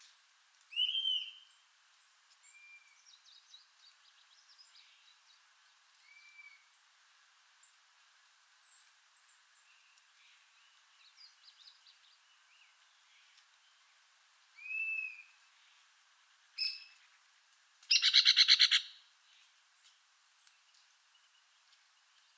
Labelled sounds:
Dusky-capped Flycatcher (Myiarchus tuberculifer)